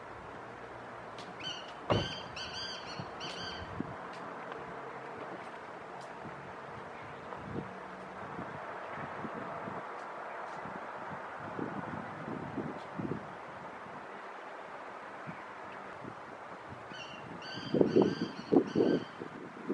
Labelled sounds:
Black Francolin (Francolinus francolinus)
- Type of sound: call
- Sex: male
- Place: Syunik Province, Armenia
- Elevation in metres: 520
- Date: 2019-05-08 18:00